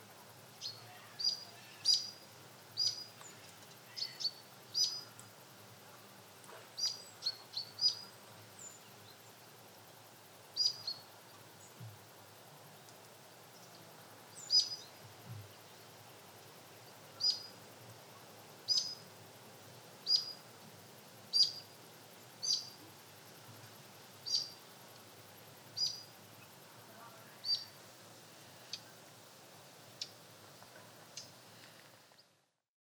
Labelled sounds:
Collared Flycatcher (Ficedula albicollis)
- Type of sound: call